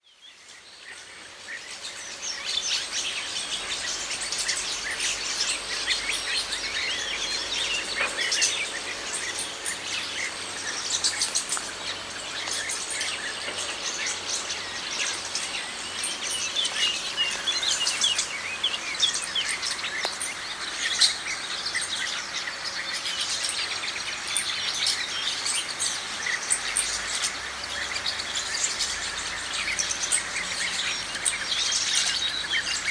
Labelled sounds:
Rosy Starling (Pastor roseus)
- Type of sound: call, flock calls
- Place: Montecchio Maggiore, Provincia di Vicenza, Veneto, Italy
- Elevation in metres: 60
- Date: 2018-05-25 16:30